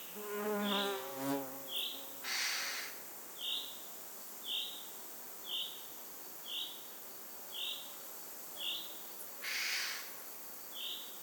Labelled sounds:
Eurasian Golden Oriole (Oriolus oriolus)